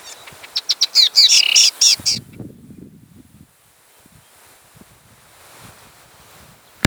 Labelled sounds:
Socorro Wren (Troglodytes sissonii)
- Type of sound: song
- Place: Isla Socorro--navy dockyard, Mexico
- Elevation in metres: 30
- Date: 2017-02-15 17:00
- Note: Recording unmodified